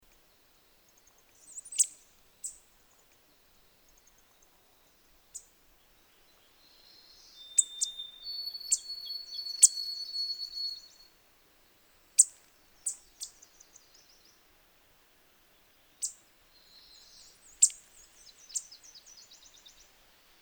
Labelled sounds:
Tennessee Warbler (Leiothlypis peregrina)
- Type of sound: call
- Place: Stony River Road, Lake Co., Minnesota, United States
- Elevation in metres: 575
- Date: 2012-06-06 09:00
- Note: calls from a male bird responding to pishing, in birch-fir forest